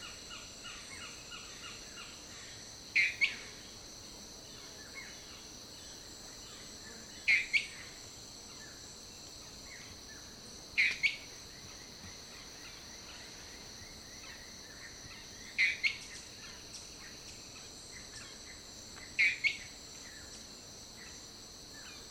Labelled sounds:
Dwarf Tyrant-Manakin (Tyranneutes stolzmanni)